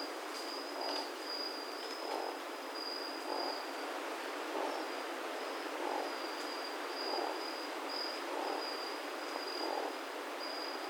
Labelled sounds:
Seychelles Scops Owl (Otus insularis)
- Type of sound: song